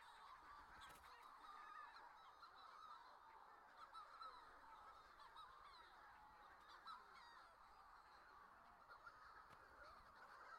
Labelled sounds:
Manx Shearwater (Puffinus puffinus)
- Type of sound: call